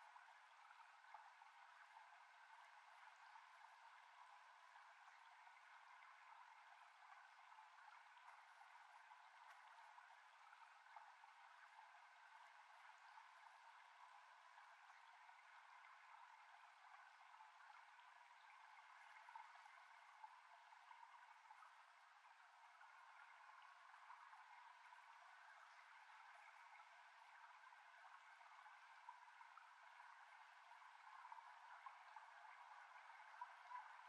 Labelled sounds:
Mountain Pygmy Owl (Glaucidium gnoma)
- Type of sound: song